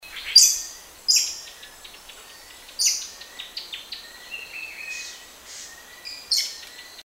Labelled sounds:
Bernier's Vanga (Oriolia bernieri)
- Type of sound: call
- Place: Chez Arol, Masoala NP, Madagascar
- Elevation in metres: 200
- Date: 2013-12-06 09:00